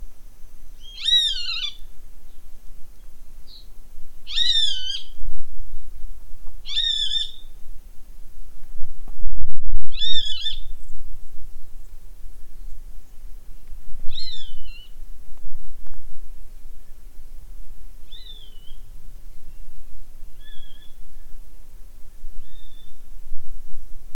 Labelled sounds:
Roadside Hawk (Rupornis magnirostris)
- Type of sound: flight call, song
- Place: Santa Rita do Novo Destino, Goiás, Chácara Jayrson, Brazil
- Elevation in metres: 500
- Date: 2021-01-04 9:02